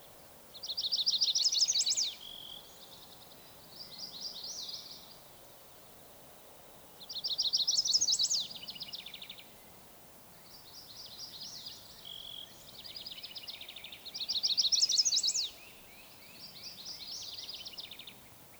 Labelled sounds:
Chestnut-sided Warbler (Setophaga pensylvanica)
- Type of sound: song
- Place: Norfolk (near Walsingham), Norfolk County, Ontario, Canada
- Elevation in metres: 220
- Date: 2023-05-23 08:00